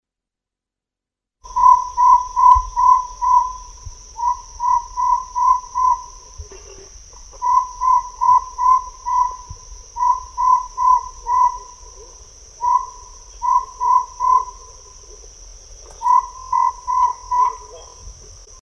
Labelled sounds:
Chestnut-backed Owlet (Glaucidium castanotum)
- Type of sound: song
- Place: Sinharaja, Sri Lanka
- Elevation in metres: 600
- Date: 2005-12-11 15:00